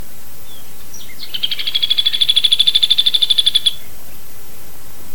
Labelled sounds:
Yellow-eared Woodpecker (Veniliornis maculifrons)
- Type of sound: song
- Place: Itatiaia National Park, Rio de Janeiro, Brazil
- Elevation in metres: 1700
- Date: 2021-09-25 8:22